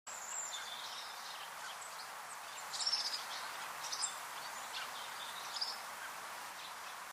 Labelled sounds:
European Serin (Serinus serinus)
- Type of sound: flight call
- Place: parque del alamillo, sevilla, andalucía, Spain
- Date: 2015-11-10